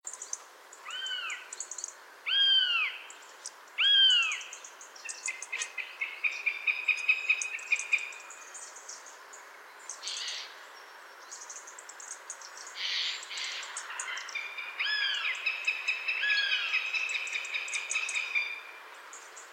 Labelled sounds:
Northern Goshawk (Accipiter gentilis)
- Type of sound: call
- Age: adult
- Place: Geel, Antwerpen, Vlaanderen, Belgium
- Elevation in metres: 20
- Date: 2020-11-11 12:35
- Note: Resident pair